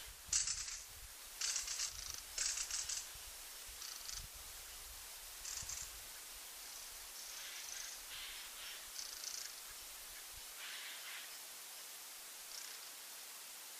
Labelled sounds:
Mistle Thrush (Turdus viscivorus)